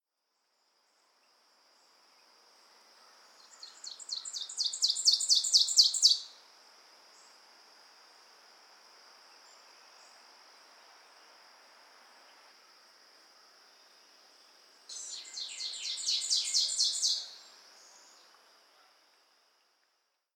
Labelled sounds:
Ovenbird (Seiurus aurocapilla)
- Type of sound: call
- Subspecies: aurocapilla
- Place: Skidaway Island, Chatham County, GA USA, United States
- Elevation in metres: 0
- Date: 2020-06-16 07:30